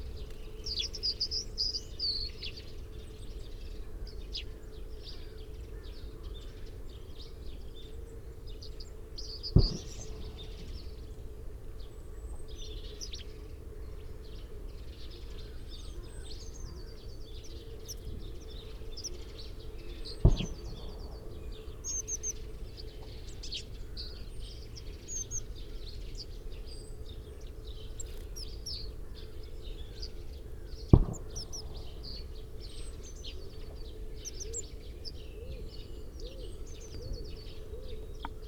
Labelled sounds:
Yellowhammer (Emberiza citrinella)
- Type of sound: call